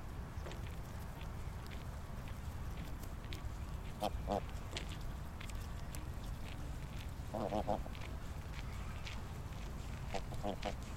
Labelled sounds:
Greylag Goose (Anser anser)
- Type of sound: call